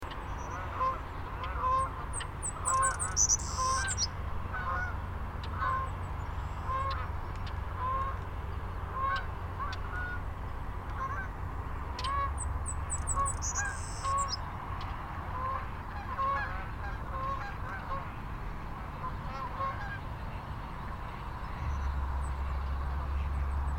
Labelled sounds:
Savannah Sparrow (Passerculus sandwichensis)
- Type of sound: song
- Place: Martindale Flats, Central Saanich, Vancouver Island, BC, Canada
- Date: 2013-03-30 08:49